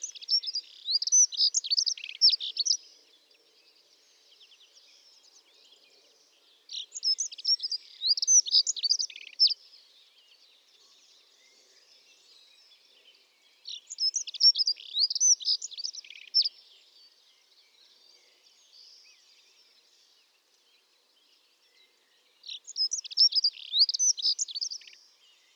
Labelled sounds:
Dunnock (Prunella modularis)
- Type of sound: song
- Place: Moisson, Yvelines, Île-de-France, France
- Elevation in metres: 30
- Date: 2020-03-14 07:30